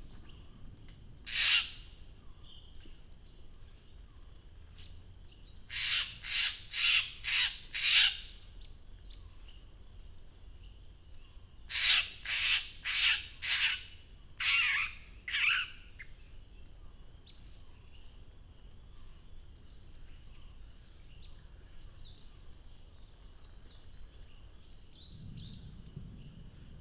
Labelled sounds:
Steller's Jay (Cyanocitta stelleri)
- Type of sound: call